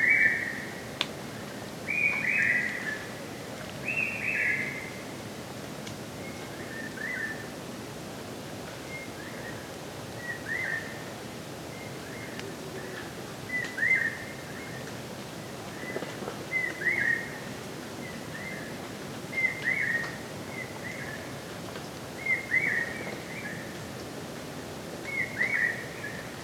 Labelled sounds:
Large Hawk-Cuckoo (Hierococcyx sparverioides)
- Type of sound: song